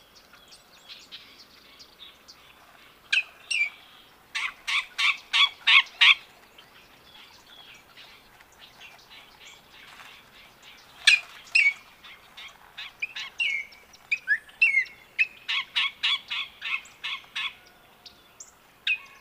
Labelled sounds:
Altamira Oriole (Icterus gularis)